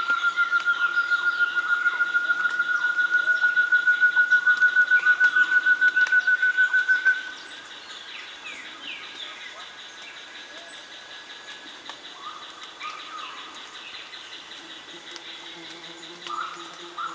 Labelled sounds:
Cryptic Antthrush (Chamaeza meruloides)
- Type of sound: song